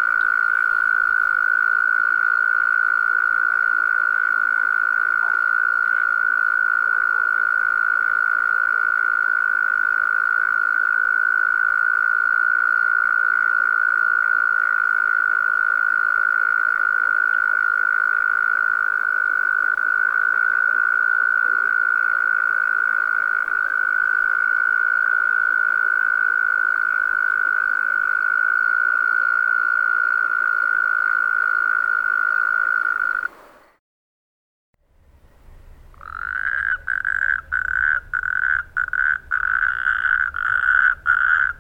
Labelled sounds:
European mole cricket (Gryllotalpa gryllotalpa)
- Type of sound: calling song